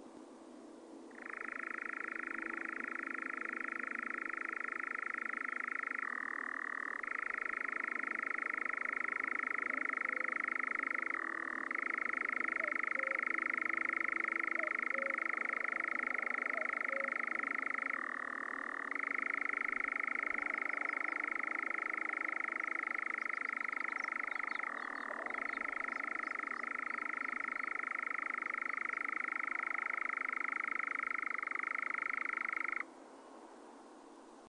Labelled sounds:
European Nightjar (Caprimulgus europaeus)
- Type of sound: song